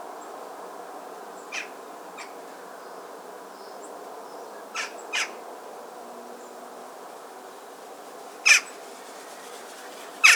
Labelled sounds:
Goldcrest (Regulus regulus)
- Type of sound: call